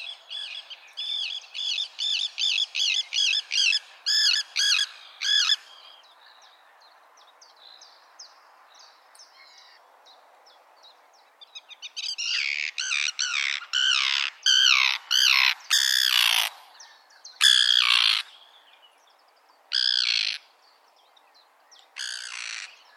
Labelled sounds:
Common Tern (Sterna hirundo)
- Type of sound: call